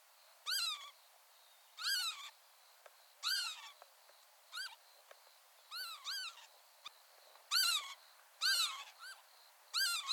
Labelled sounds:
Northern Lapwing (Vanellus vanellus)